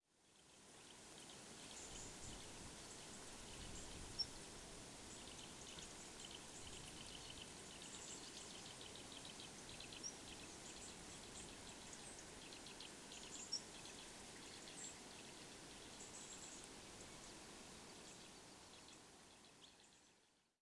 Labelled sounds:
Ortolan Bunting (Emberiza hortulana)
- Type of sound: call, flight call
- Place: Robertsfors Ö, Robertsfors Municipality, Västerbottens län, Sweden
- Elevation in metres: 0
- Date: 2023-08-23 06:00
- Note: Calls from migrant bird